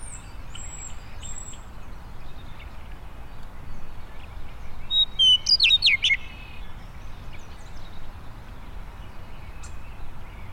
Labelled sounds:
Western Meadowlark (Sturnella neglecta)
- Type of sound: song